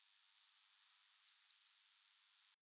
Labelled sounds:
Common Sandpiper (Actitis hypoleucos)
- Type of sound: nocturnal flight call
- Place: Hov, Uppsala, Uppsala län, Sweden
- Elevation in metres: 30
- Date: 2017-05-18 02:14